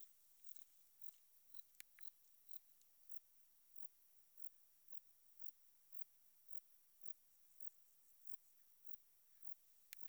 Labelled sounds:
Metrioptera saussuriana
- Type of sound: calling song
- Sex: male
- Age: adult
- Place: Grand Est, Haut-Rhin, Source du Rennenbach, Route de Geishouse, Geishouse, Thann-Guebwiller, France
- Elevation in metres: 1302
- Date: 2022-07-29